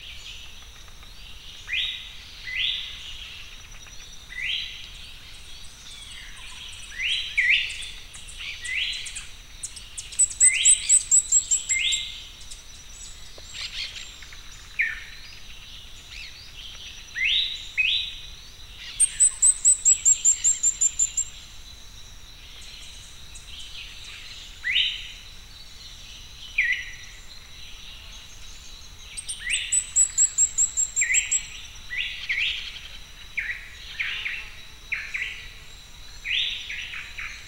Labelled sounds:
Blue-backed Manakin (Chiroxiphia pareola)
- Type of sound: song
- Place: Crasto forest, Sergipe, Brazil
- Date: 2004-02-03 08:00
- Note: ID certainty 90%. (Archiv. tape 306 side A track 18 seq. B)